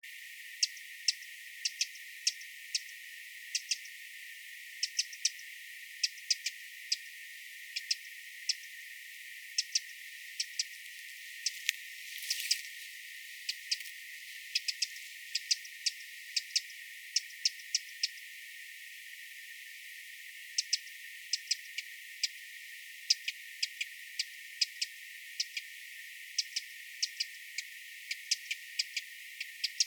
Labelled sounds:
Eurasian Wren (Troglodytes troglodytes)
- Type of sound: alarm call
- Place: Elbrusskiy rayon, Kabardino-Balkarskaya Republits, Russian Federation
- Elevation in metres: 2600
- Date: 2016-10-12 10:00